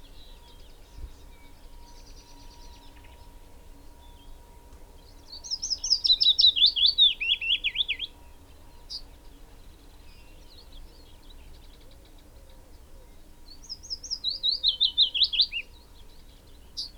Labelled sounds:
Willow Warbler (Phylloscopus trochilus)
- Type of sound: song